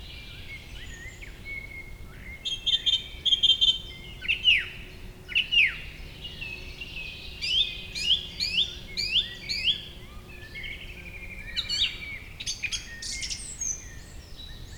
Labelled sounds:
Song Thrush (Turdus philomelos)
- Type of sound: song